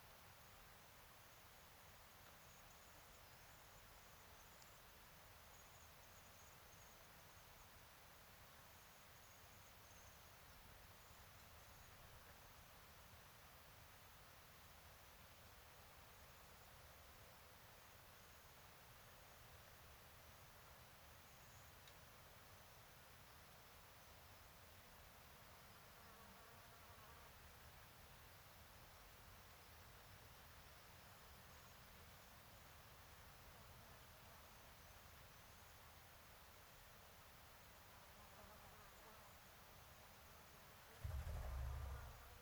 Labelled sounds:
White-rumped Swift (Apus caffer)